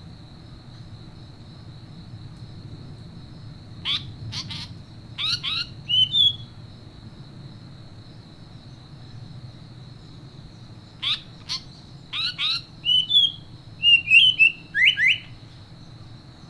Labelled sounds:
Japanese Paradise Flycatcher (Terpsiphone atrocaudata)
- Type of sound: song